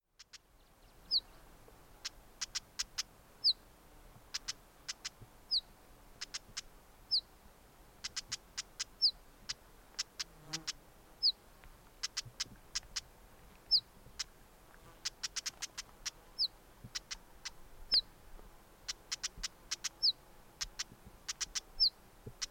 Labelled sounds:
Siberian Stonechat (Saxicola maurus)
- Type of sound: alarm call, call
- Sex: male
- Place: Bat-Ulzii, Övörkhangai, Mongolia
- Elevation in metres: 2500
- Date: 2019-07-18 15:30
- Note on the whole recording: Agitated male, presumably with female on nest nearby, in shrubby bog